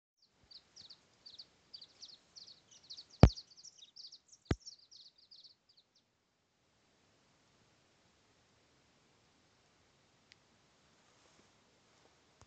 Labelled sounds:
Glossy Flowerpiercer (Diglossa lafresnayii)
- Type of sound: song
- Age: adult
- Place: Alto de la Línea- Páramo el Campanario, Calarca, Quindio, Colombia
- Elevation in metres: 3600
- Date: 2022-03-27 10:30